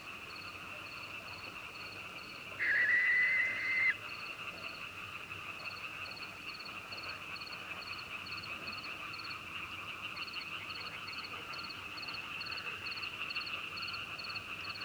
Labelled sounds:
Western Barn Owl (Tyto alba)
- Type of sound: flight call
- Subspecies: ernesti
- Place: Arrondissement de Bastia (near Rogliano), Haute-Corse, Corsica, France
- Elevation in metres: 10
- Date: 2023-05-05 21:00